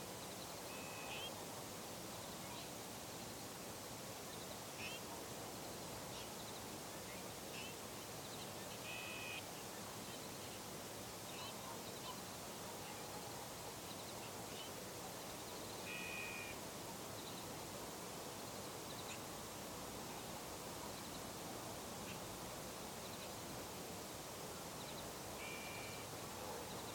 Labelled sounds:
Trumpeter Finch (Bucanetes githagineus)
- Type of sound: flight call, nocturnal flight call, song
- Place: Province de Boulemane, Fès-Meknès, Morocco
- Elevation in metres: 950
- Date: 2020-05-17 22:50